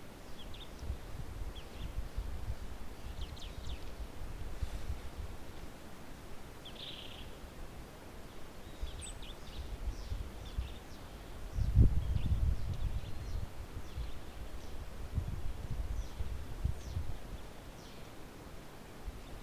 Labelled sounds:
Slender-billed Miner (Geositta tenuirostris)
- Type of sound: call